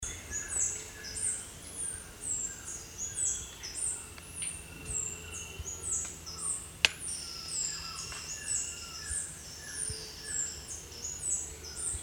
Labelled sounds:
Sierra Nevada Brushfinch (Arremon basilicus)
- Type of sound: song
- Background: Pharomachrus fulgidus (song), Myiarchus tuperculifer (call), Trogon personatus (song), Zentrygon linearis (song), Odontophorus atrifrons (song), Henicorhina (song), Aratinga wagleri (calls)
- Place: Magdalena: San Lorenzo ridge, Sierra Nevada de Santa Marta, Colombia
- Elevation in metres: 1950
- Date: 2007-02-10 06:10
- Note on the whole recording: Humid forest. Krabbe (2008) cut 1 Tape reference: B 305-320, -350, -358